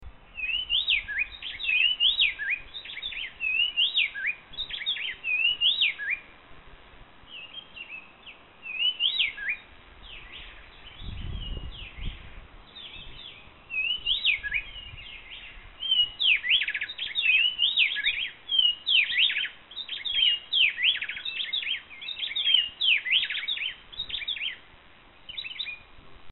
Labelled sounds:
Rufous-breasted Wren (Pheugopedius rutilus)
- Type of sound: call, song
- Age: adult
- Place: Cabure, Petit, Falcón, Venezuela
- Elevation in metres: 1100
- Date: 2019-01-11 11:30
- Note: Un cucarachero muy melodioso